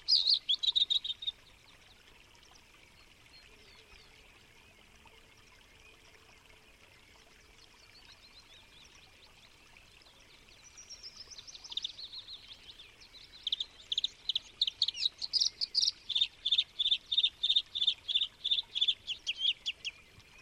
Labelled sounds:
Bluethroat (Luscinia svecica)
- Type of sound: song